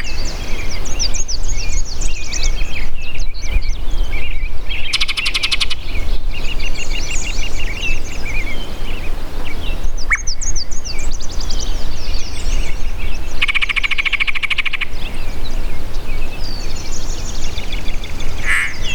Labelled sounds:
Yellow-breasted Chat (Icteria virens)